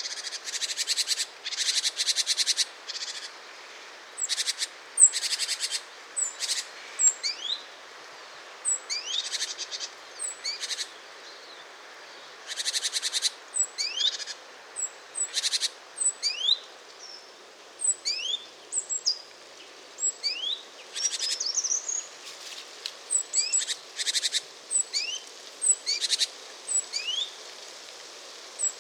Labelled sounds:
Great Tit (Parus major)